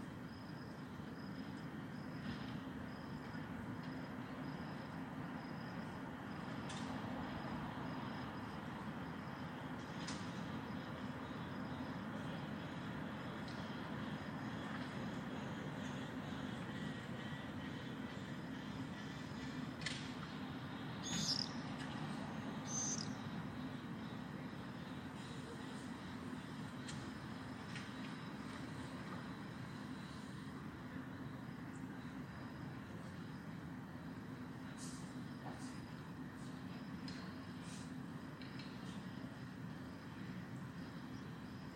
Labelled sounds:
Common Swift (Apus apus)